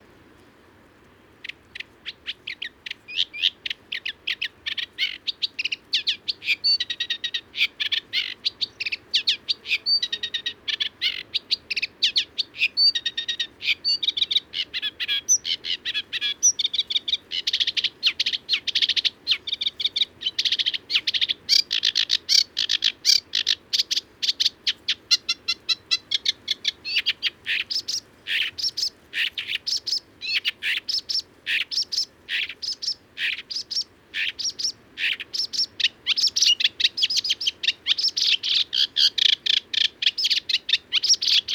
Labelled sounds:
Eurasian Reed Warbler (Acrocephalus scirpaceus)
- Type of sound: song
- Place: East Chevington, Northumberland, England, United Kingdom
- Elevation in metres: 0
- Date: 2011-05-11 07:30
- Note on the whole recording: unprocessed